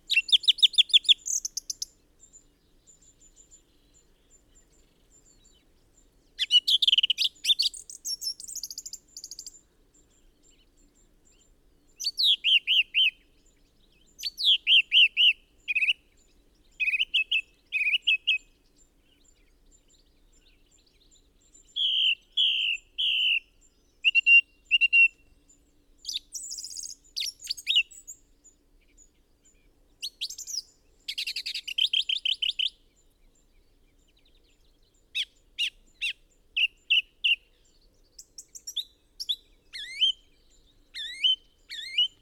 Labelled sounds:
Song Thrush (Turdus philomelos)
- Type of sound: song